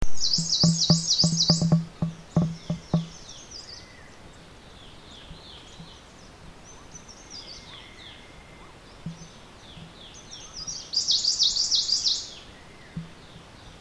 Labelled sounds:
Blyth's Leaf Warbler (Phylloscopus reguloides)
- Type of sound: call
- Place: Mindat (near Ranlaung), Mindat, Chin State, Myanmar
- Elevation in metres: 2300
- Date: 2017-02-20 13:00